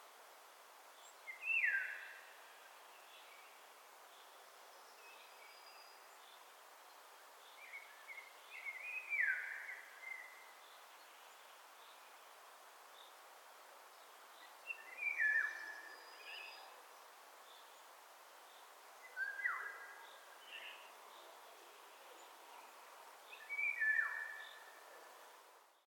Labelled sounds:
Eurasian Golden Oriole (Oriolus oriolus)